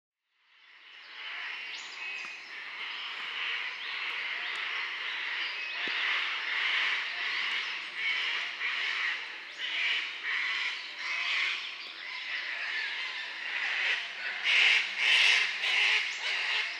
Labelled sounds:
Sulphur-crested Cockatoo (Cacatua galerita)
- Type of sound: call
- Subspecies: galerita
- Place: Ravenshoe District, Queensland, Australia
- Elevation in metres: 1000
- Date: 2020-01-20 08:00